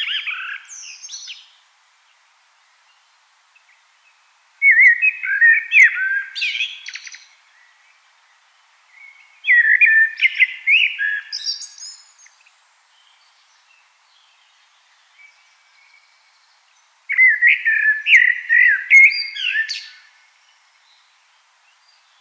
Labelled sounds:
Common Blackbird (Turdus merula)
- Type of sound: song